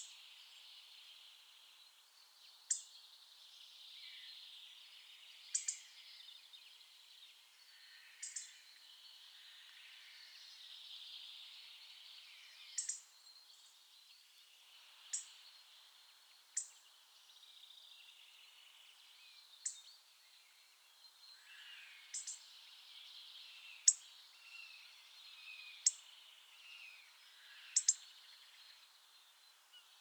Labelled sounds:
Hawfinch (Coccothraustes coccothraustes)